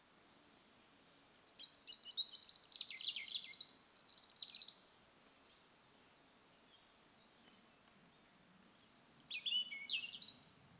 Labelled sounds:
European Robin (Erithacus rubecula)
- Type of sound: song